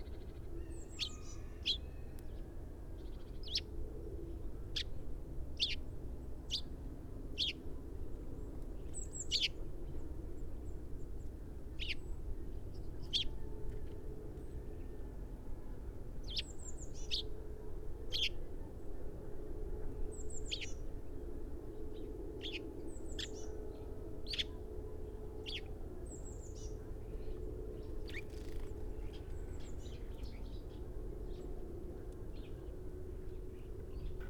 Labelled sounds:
Eurasian Tree Sparrow (Passer montanus)
- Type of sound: call